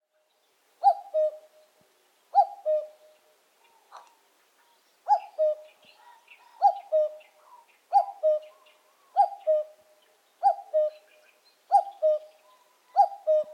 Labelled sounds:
Common Cuckoo (Cuculus canorus)
- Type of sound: call, song
- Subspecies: canorus
- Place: Muraviovka Park, Russian Federation
- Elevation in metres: 120
- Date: 2016-05-25 19:30